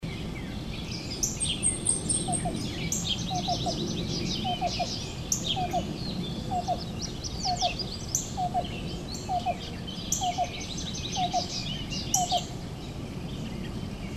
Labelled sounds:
Black-billed Cuckoo (Coccyzus erythropthalmus)
- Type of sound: song
- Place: Maynard, Middlesex, Massachusetts, United States
- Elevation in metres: 80
- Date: 2013-05-24 07:00
- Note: No modification to this brief recording. Location, a moderately wooded residential hillside just above an extensive wetland area